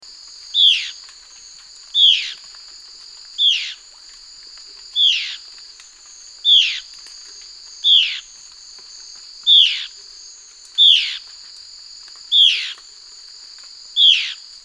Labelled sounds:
Black-faced Antbird (Myrmoborus myotherinus)
- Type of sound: call
- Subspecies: elegans
- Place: Yasuní Research Station, Parque Nacional Yasuní, Orellana, Ecuador
- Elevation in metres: 250
- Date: 2011-01-07 07:45